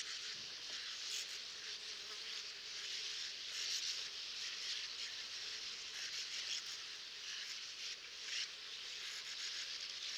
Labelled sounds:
Sand Martin (Riparia riparia)